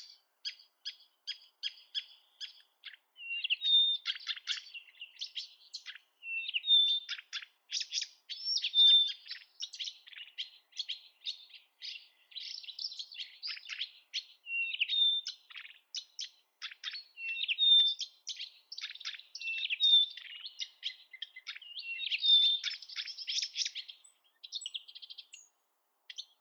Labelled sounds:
Blyth's Reed Warbler (Acrocephalus dumetorum)
- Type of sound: song